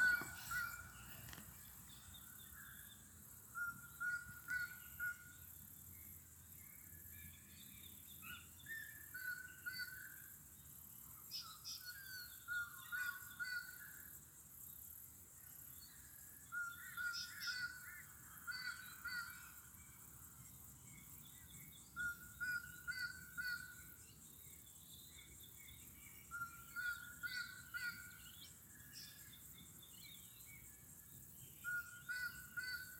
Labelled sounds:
Pale-vented Bush-hen (Amaurornis moluccana)
- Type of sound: call